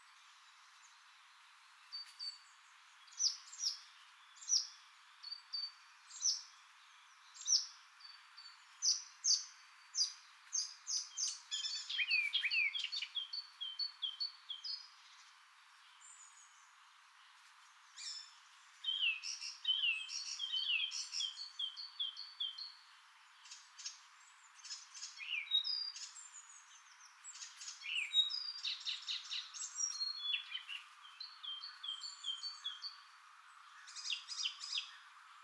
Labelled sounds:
Icterine Warbler (Hippolais icterina)
- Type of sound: song